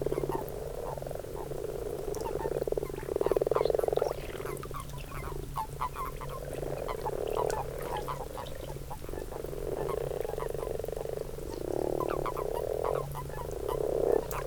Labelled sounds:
Common Frog (Rana temporaria)
- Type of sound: advertisement call